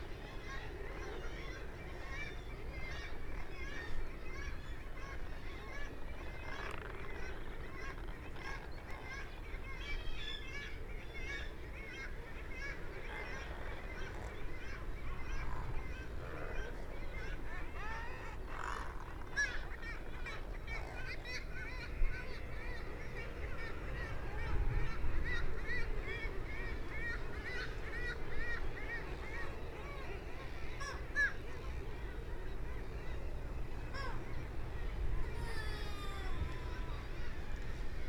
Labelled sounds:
Razorbill (Alca torda)